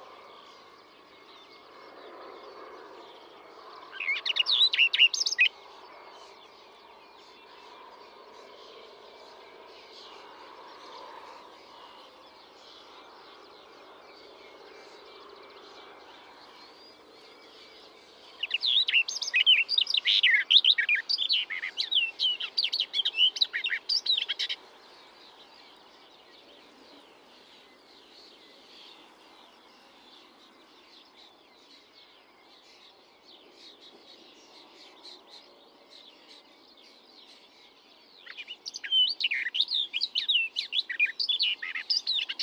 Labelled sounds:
Barred Warbler (Curruca nisoria)
- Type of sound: song